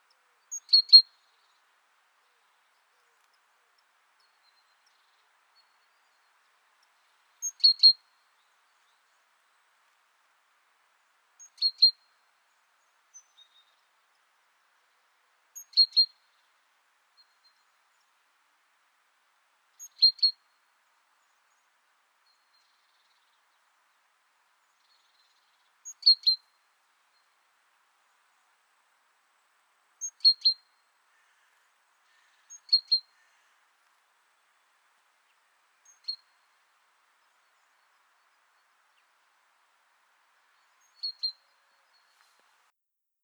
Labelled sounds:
Great Tit (Parus major)
- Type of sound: song